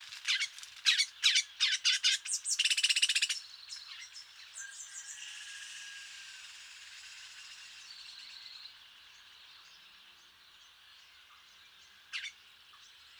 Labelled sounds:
White-throated Towhee (Melozone albicollis)
- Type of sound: call
- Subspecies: albicollis
- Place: San agustin Etla, Pequeña colina, Mexico
- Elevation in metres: 1700
- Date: 2021-04-08 07:00